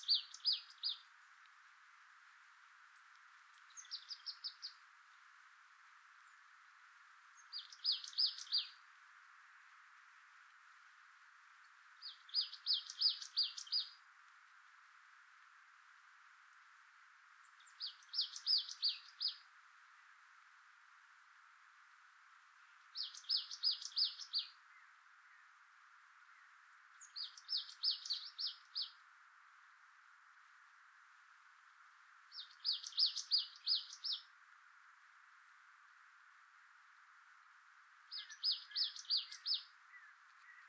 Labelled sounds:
Marsh Tit (Poecile palustris)
- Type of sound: song
- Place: Dahme-Spreewald (near Heidesee), Brandenburg, Germany
- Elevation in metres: 40
- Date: 2022-02-01 09:19